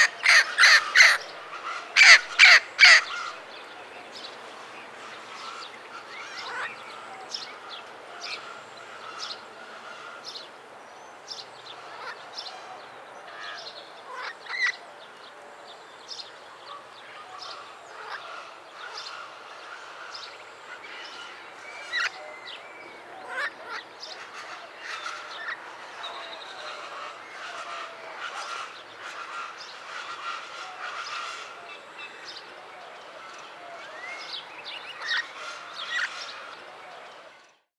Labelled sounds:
Red-crowned Amazon (Amazona viridigenalis)
- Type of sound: call